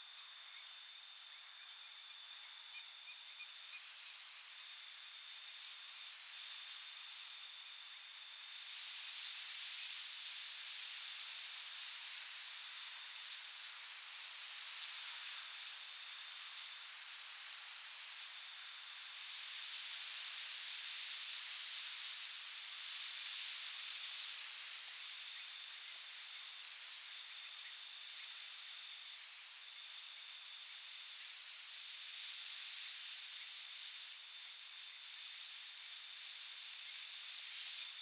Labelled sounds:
Great Green Bush-cricket (Tettigonia viridissima)
- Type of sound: calling song